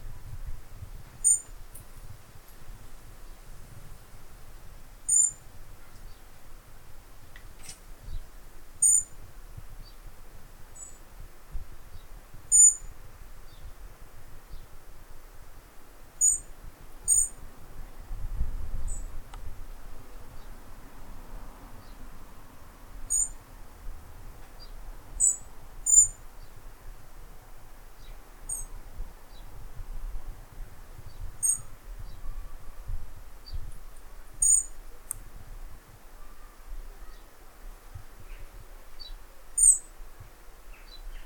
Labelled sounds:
European Robin (Erithacus rubecula)
- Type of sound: call
- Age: juvenile
- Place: Ireland (near Portmarnock), Fingal, County Dublin, Ireland
- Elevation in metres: 15
- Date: 2021-06-18 14:30
- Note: Low background noise filtered out, noise reduction applied. Mature suburban garden. Fledgling present in garden calling to nearby parent, possibly second brood